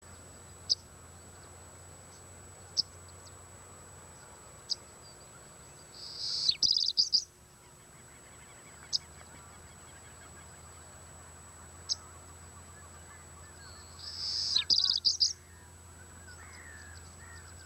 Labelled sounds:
Short-billed Pipit (Anthus furcatus)
- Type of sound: call, song
- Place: near Reserva Biológica do Mato Grande - Arroio Grande, Rio Grande do Sul, Brazil
- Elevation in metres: 0
- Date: 2008-08-23 07:53